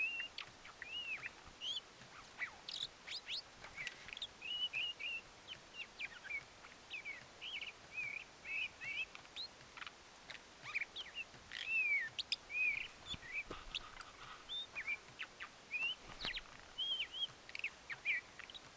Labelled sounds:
Ant-eating Chat (Myrmecocichla formicivora)
- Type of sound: call